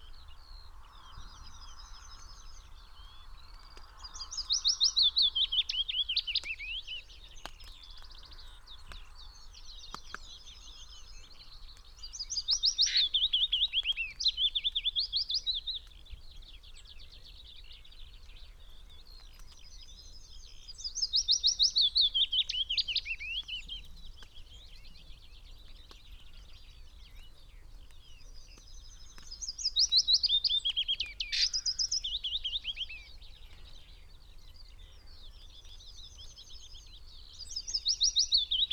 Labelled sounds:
Willow Warbler (Phylloscopus trochilus)
- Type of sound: song